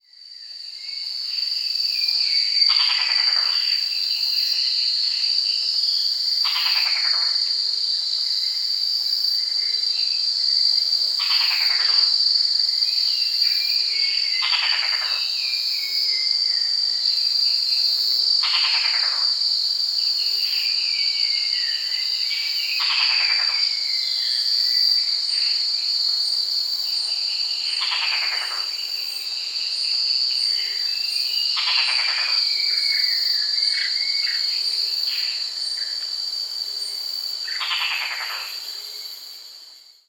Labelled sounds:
Red-bearded Bee-eater (Nyctyornis amictus)
- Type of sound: song
- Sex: male
- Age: adult
- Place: Mersing (near Endau), Johor, Malaysia
- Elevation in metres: 10
- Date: 2019-08-31 09:00